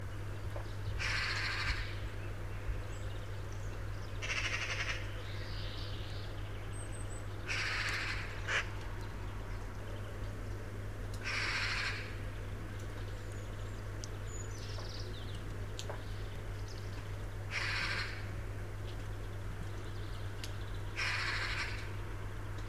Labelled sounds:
Eurasian Magpie (Pica pica)
- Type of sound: call
- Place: Straumsbukta, Norway
- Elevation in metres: 25
- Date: 2012-02-11 11:00